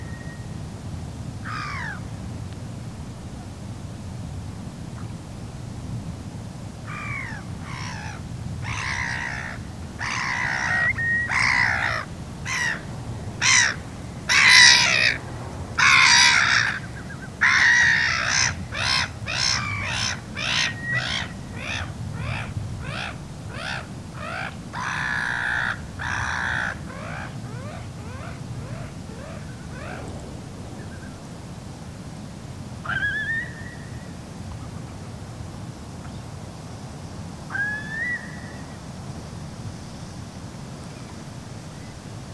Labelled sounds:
Black-headed Gull (Chroicocephalus ridibundus)
- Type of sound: nocturnal flight call
- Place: Ireland (near Ballyvoge), Cork, County Cork, Ireland
- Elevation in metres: 50
- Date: 2021-07-25 02:00